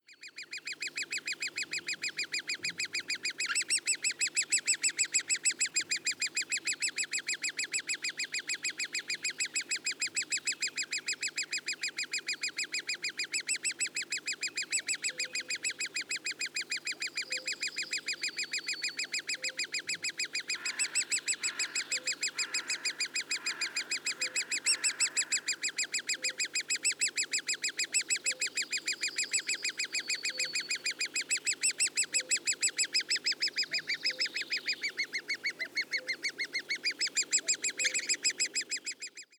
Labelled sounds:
Great Spotted Woodpecker (Dendrocopos major)
- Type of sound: begging call
- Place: Falun, Dalarna, Sweden
- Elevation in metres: 200
- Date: 1978-06-21 04:00
- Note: Calls from nestlings in a birch trunk in the edge of a forest. The parents were seen later at the nest